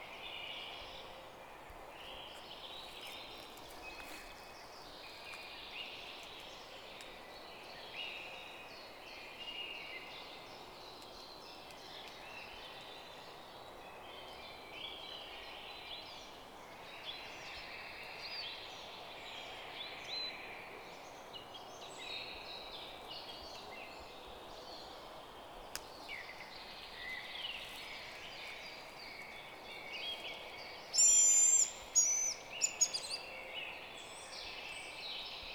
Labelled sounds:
Hazel Grouse (Tetrastes bonasia)
- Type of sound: song